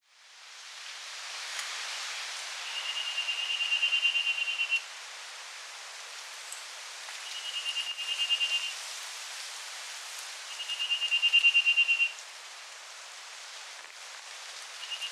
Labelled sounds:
Frill-necked Monarch (Arses lorealis)
- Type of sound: song
- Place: Chili Beach, Iron Range NP, Queensland, Australia
- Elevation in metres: 20
- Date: 2013-07-24 08:15
- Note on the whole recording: Recorded near Chili Beach camp site, part of Iron Range NP. Habitat: tropical woodland. The bird was singing near the roadside. Recording modified: high pass filtering (< 1000 Hz to cut-off wind), amplifying, noise removal (wind etc). Intervals NOT shortened